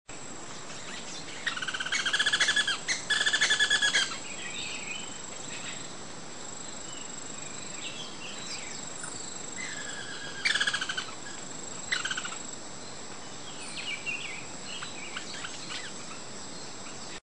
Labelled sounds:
Sepia-capped Flycatcher (Leptopogon amaurocephalus)
- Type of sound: call
- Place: Serra do Timbó, state of Bahia, Brazil
- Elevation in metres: 100
- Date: 2004-06-08 09:00
- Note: two individuals, in undergrowth